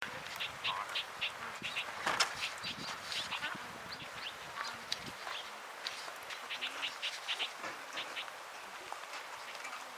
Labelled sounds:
Bewick's Wren (Thryomanes bewickii)
- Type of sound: call
- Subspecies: nesophilus
- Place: Scorpion Canyon, Santa Cruz Island, CA, United States
- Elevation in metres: 3
- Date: 2016-02-22 14:00